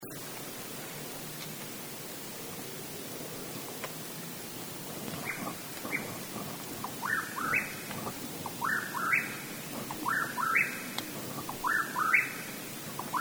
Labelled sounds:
Mexican Whip-poor-will (Antrostomus arizonae)
- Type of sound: song
- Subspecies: chiapensis
- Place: Paraiso Azul, Guatemala
- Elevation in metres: 1700
- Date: 2011-01-30 05:00